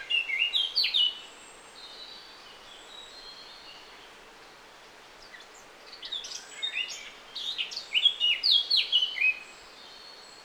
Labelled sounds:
Eurasian Blackcap (Sylvia atricapilla)
- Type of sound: song